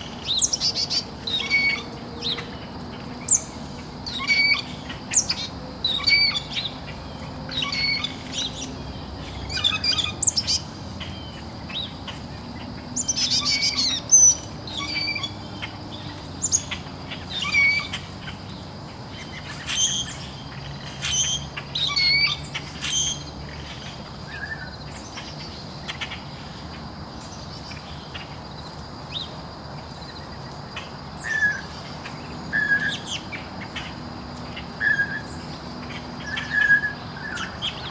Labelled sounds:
Blue Jay (Cyanocitta cristata)
- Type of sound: call